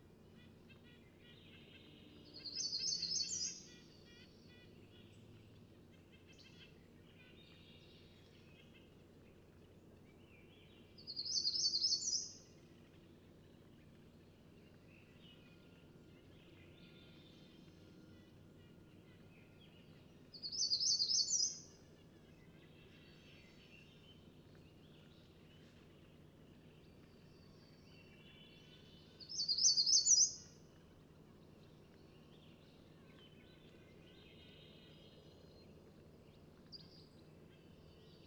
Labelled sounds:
Magnolia Warbler (Setophaga magnolia)
- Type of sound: song